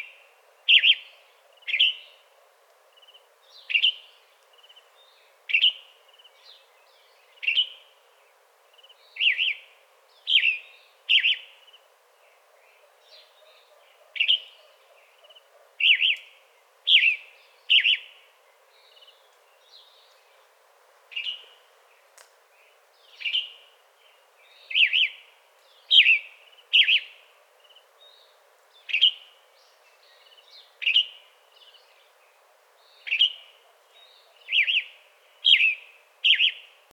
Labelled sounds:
Flame-colored Tanager (Piranga bidentata)
- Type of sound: song